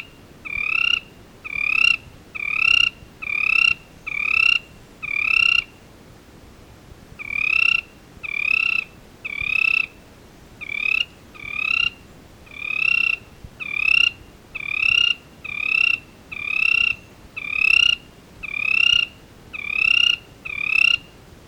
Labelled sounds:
Spillmann's Tapaculo (Scytalopus spillmanni)
- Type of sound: song